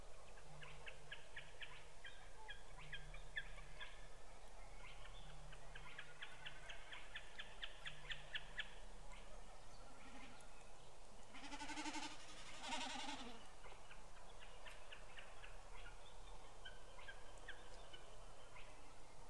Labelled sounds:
Common Snipe (Gallinago gallinago)
- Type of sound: flight call
- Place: Gmina Jeziorzany (near Blizocin), Lubartów County, Lublin Voivodeship, Poland
- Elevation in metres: 130
- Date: 2022-04-22 20:50
- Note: automatic record SM4, wet area